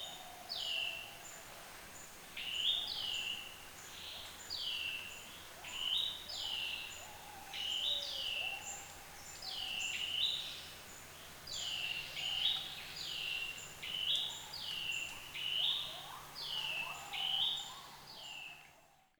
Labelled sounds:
Dark-necked Tailorbird (Orthotomus atrogularis)